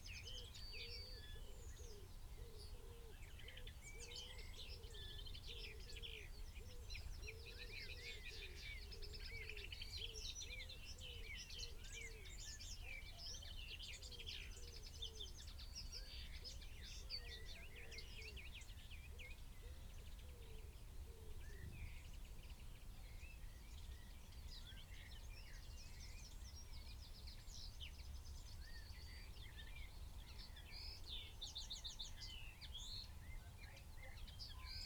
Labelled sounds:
Song Thrush (Turdus philomelos)
- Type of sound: song